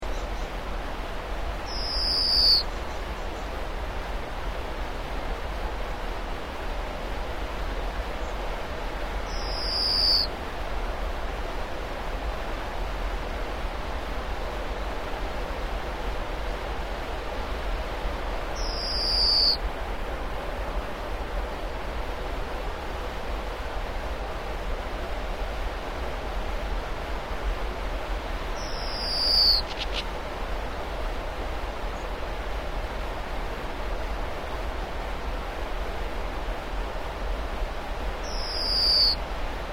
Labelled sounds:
Plumbeous Sierra Finch (Geospizopsis unicolor)
- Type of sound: song
- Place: Obrajes, 40 minutes downstream from Pelechuco, La Paz, Bolivia
- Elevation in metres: 3300
- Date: 1994-01-12 19:15
- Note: Just before dusk